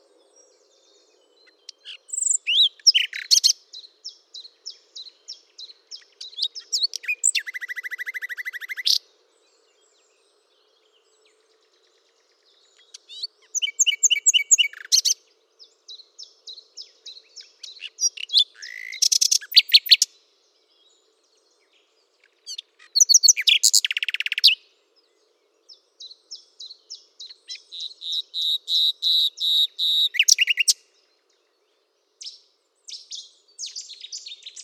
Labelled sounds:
Common Nightingale (Luscinia megarhynchos)
- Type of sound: song